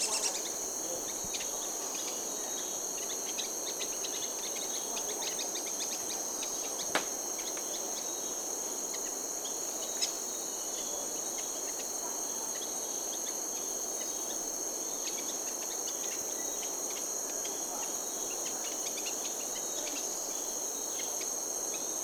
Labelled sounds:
Chestnut-crested Yuhina (Staphida everetti)
- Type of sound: call